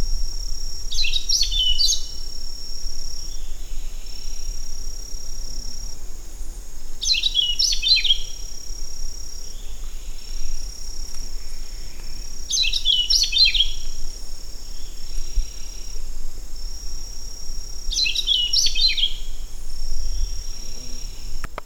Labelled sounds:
Black-headed Nightingale-Thrush (Catharus mexicanus)
- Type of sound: song